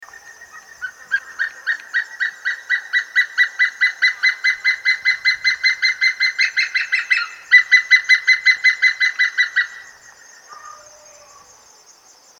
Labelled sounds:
Hemprich's Hornbill (Lophoceros hemprichii)
- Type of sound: song
- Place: Portuguese Bridge, Debre Libanos, Oromia, Ethiopia
- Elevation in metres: 2500
- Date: 2015-12-06